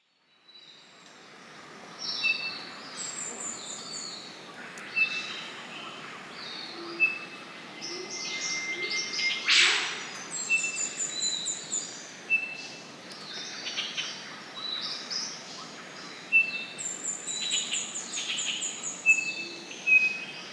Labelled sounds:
Grey-headed Robin (Heteromyias cinereifrons)
- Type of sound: call, song
- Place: Mt Lewis, Atherton Tableland, Qld, Australia
- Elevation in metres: 1000
- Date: 2017-01-19 09:30